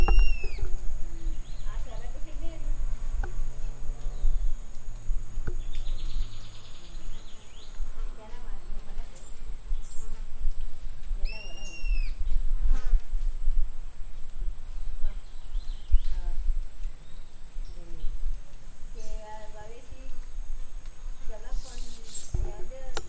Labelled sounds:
Rusty-margined Flycatcher (Myiozetetes cayanensis)
- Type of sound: song
- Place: vereda Pajonal, Anorí, Antioquia, Colombia
- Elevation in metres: 950
- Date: 2016-04-07 10:00
- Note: same individual than in the recording XC332145